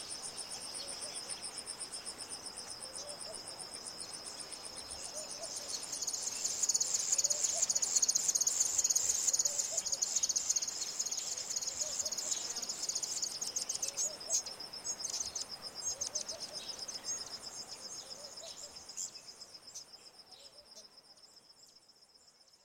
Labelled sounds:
Black-winged Red Bishop (Euplectes hordeaceus)
- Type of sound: song